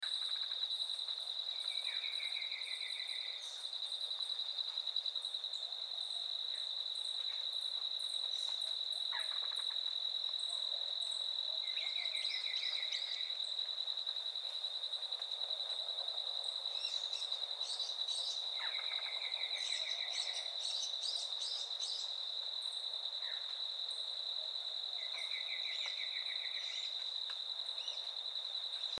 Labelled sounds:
Bicolored Antvireo (Dysithamnus occidentalis)
- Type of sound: song
- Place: Near El Cairo, Choco, Colombia
- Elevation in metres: 1800
- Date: 2008-02-15 12:30
- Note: No playback. A highly wanted species for me this trip! Bird just behind a ridge, hence the unclear rec. Came beautifully in after playback later and both male and female showed very well -but alas very silently- at around 15m!